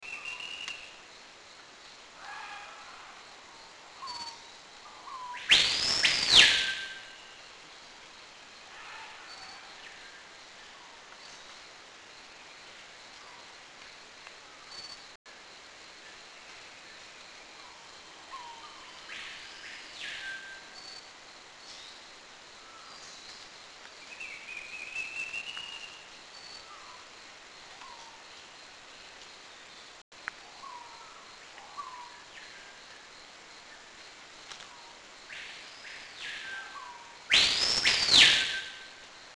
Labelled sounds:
Screaming Piha (Lipaugus vociferans)
- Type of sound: call
- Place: Rio Caura, Edo. Bolivar - Las Trincheras Lodge, Venezuela
- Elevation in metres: 100
- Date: 2012-07-21
- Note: recorded on the Laja del Tigre Trail close to Yokore Island